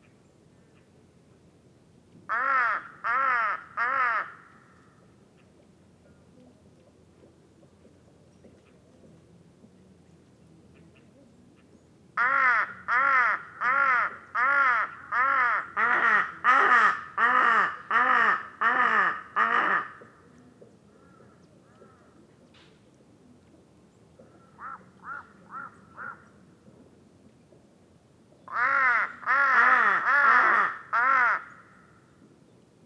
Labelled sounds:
Large-billed Crow (Corvus macrorhynchos)
- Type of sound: call